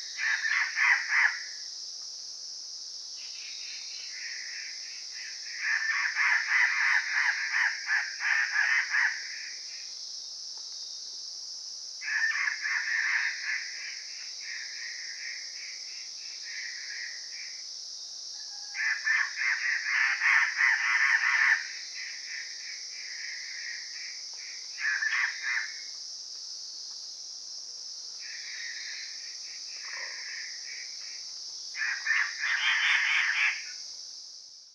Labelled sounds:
Grey Treepie (Dendrocitta formosae)
- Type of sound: call